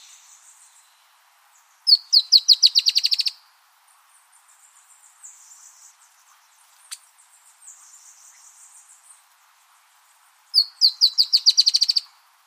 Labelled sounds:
Dusky-tailed Antbird (Drymophila malura)
- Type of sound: song
- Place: Parque Estadual Intervales, SP, Brazil
- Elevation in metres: 800
- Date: 2016-09-10 07:30